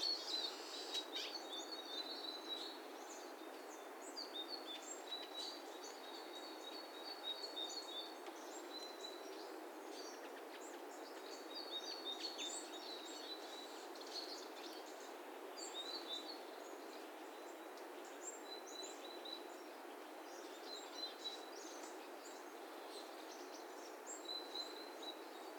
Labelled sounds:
Eurasian Siskin (Spinus spinus)